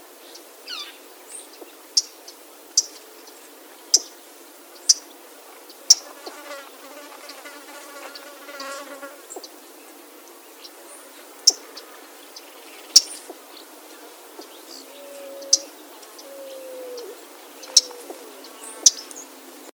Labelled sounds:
Lesser Roadrunner (Geococcyx velox)